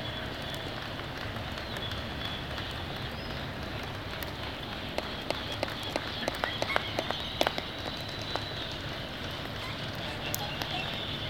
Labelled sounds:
Laysan Albatross (Phoebastria immutabilis)